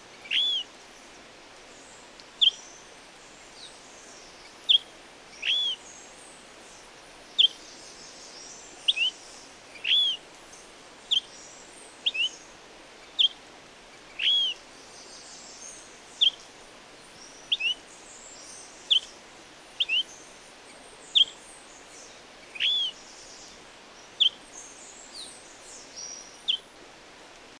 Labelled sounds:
Pine Flycatcher (Empidonax affinis)
- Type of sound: song